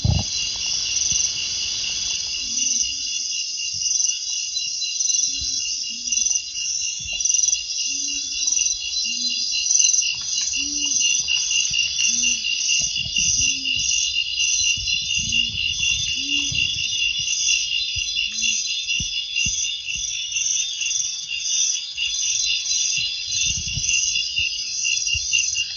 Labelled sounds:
Rufous Fishing Owl (Scotopelia ussheri)
- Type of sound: call
- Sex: female, male
- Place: Bangolo, Dix-Huit Montagnes; SW corner of Mt Peko National Park, Ivory Coast
- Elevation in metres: 280
- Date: 2001-02-24 19:00